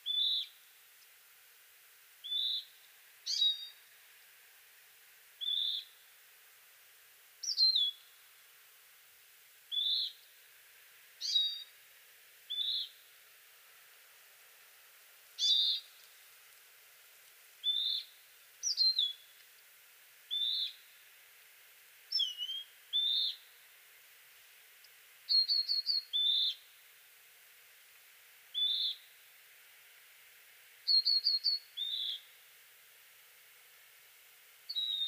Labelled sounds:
Western Wood Pewee (Contopus sordidulus)
- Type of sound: call